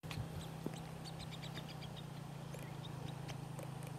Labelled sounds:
Brazza's Martin (Phedinopsis brazzae)
- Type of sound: song, subsong
- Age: adult
- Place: Kassongue (near Sanjamba), Cassongue, Kwanza-Sul, Angola
- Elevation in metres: 1500
- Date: 2022-10-26 08:00
- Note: Recording not modified. Background noise of traffic. Birds seen in courtship / singing and calling in display flight and carrying fragments of grass/reedstems. Appeared to be nest building in grassland near to marshy area on roadside. Calls also uttered when perched on grass stems